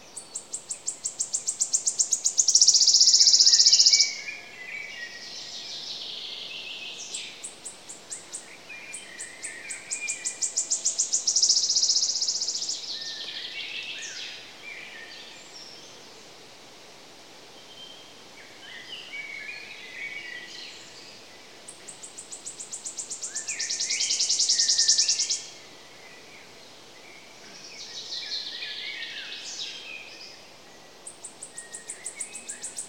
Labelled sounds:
Wood Warbler (Phylloscopus sibilatrix)
- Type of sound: song